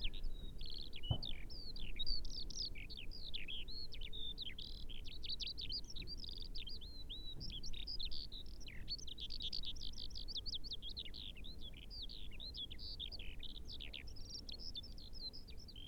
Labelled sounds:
Eurasian Skylark (Alauda arvensis)
- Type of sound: song